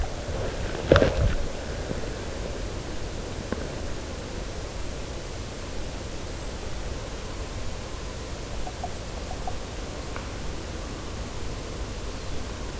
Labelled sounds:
Ural Owl (Strix uralensis)
- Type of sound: call
- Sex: female, male
- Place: Uppsala, Uppsala län, Sweden
- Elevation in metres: 50
- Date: 2019-12-13 08:30
- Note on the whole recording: The same area as in XC511907. "Barking" calls at 0:01 onwards by one individual (possibly a male). At 1:00 a second individual (possibly a female) enters the scene, calling loudly, and the first individual "barks" in response to the second (1:04 and 1:06)